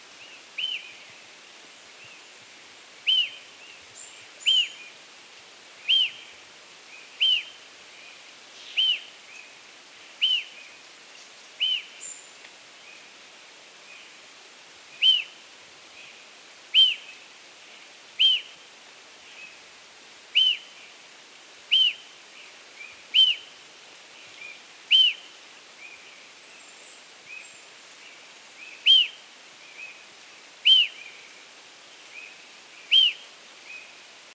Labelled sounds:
Chilean Elaenia (Elaenia chilensis)